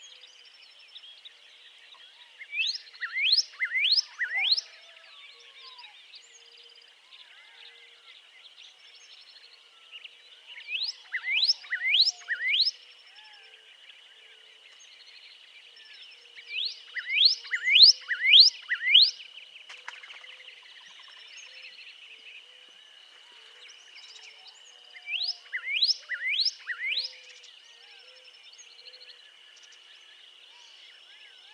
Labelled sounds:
Pyrrhuloxia (Cardinalis sinuatus)
- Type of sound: song